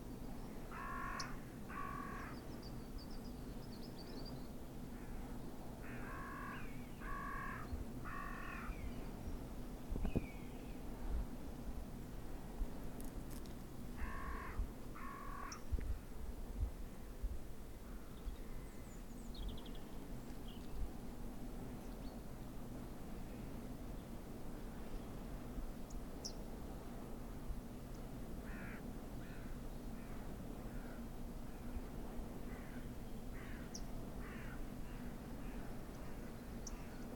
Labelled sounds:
Yellowhammer (Emberiza citrinella)
- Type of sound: call